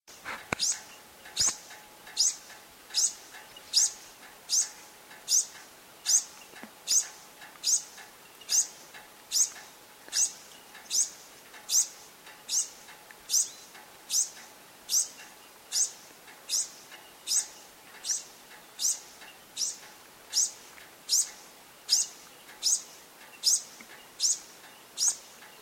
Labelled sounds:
Hooded Mountain Tanager (Buthraupis montana)
- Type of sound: Dawn song, song
- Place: Santa Barbara, Sucumbios, Ecuador
- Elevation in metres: 2500
- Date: 2015-09-26 06:00
- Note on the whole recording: In dense fog in humid temperate forest